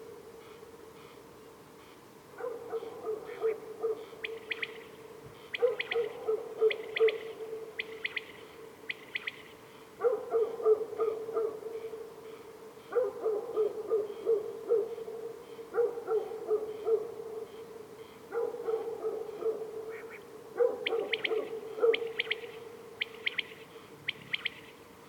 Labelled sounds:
Common Quail (Coturnix coturnix)
- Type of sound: song